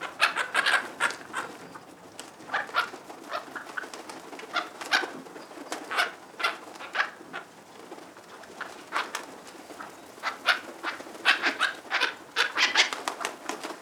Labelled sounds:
Black-headed Gull (Chroicocephalus ridibundus)